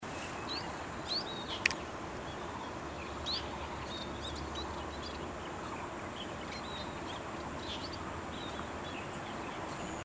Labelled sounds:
White-rumped Munia (Lonchura striata)
- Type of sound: call, flight call
- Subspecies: swinhoei
- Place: National Taiwan University (near Daan District), Taipei City, Taiwan
- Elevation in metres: 10
- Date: 2014-04-27 07:12
- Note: Whistling note